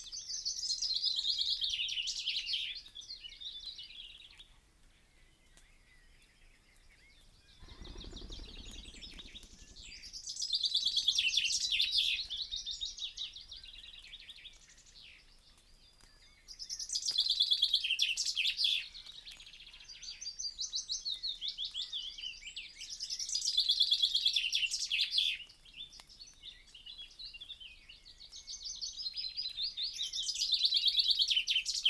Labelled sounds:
Common Chaffinch (Fringilla coelebs)
- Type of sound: song